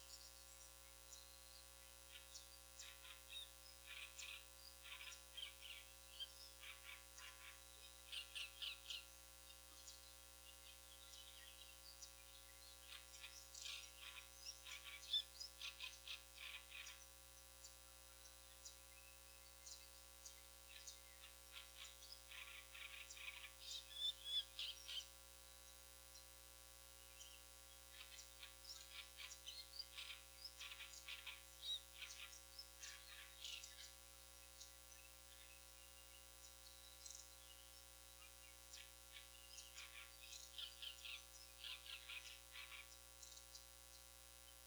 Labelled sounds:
Great Reed Warbler (Acrocephalus arundinaceus)
- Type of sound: song